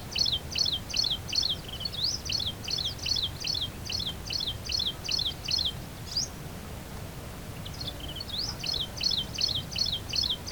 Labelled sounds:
Jungle Prinia (Prinia sylvatica)
- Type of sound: song